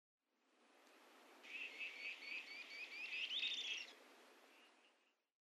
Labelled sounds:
Perija Thistletail (Asthenes perijana)
- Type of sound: Song
- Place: Serranía del Perijá, Colombia
- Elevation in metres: 3000
- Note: visually confirmed